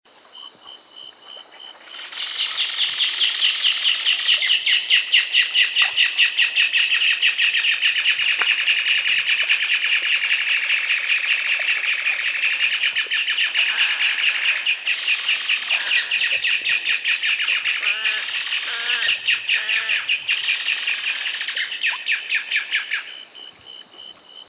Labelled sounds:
Grey-crested Cacholote (Pseudoseisura unirufa)
- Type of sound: duet
- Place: Rio Pixaim, Poconé, Mato Grosso, Brazil
- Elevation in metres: 115
- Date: 2004-07-07 18:18
- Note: DCB 476-6c